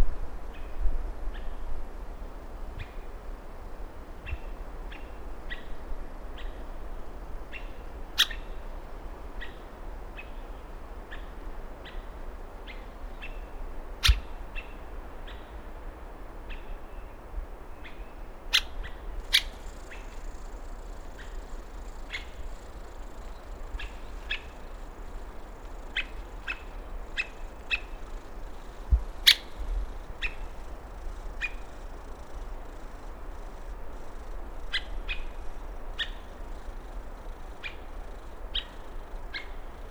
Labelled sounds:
Eurasian Three-toed Woodpecker (Picoides tridactylus)
- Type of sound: alarm call